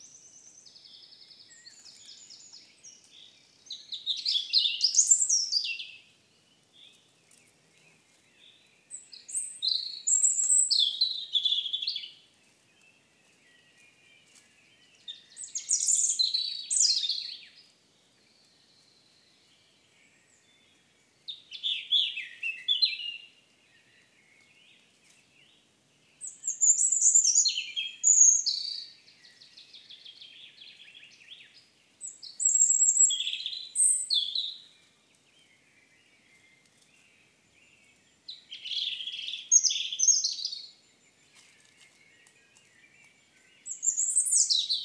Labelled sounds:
European Robin (Erithacus rubecula)
- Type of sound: song